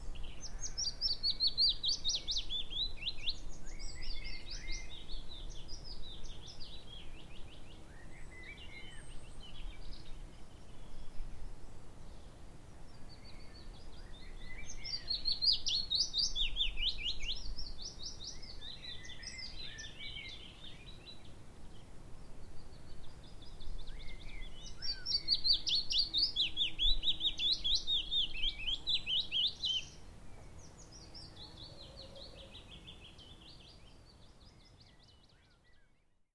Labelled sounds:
Willow Warbler (Phylloscopus trochilus)
- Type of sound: song
- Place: Cleggan, County Galway, Ireland
- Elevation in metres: 20
- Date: 2017-04-09 16:30